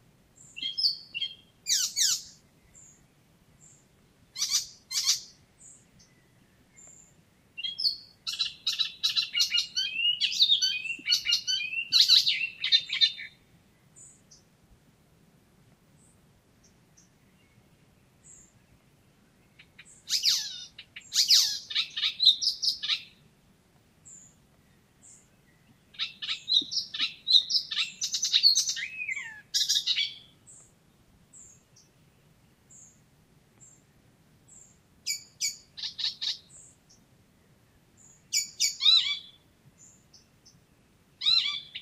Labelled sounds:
Icterine Warbler (Hippolais icterina)
- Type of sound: song